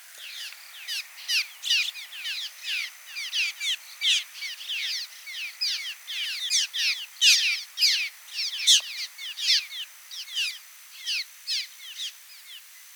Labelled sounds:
American Cliff Swallow (Petrochelidon pyrrhonota)
- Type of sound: alarm call, call, flight call
- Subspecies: melanogaster
- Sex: male
- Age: adult
- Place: Topolobampo, Ahome, Sinaloa, Mexico
- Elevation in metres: 40
- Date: 2020-06-03 07:00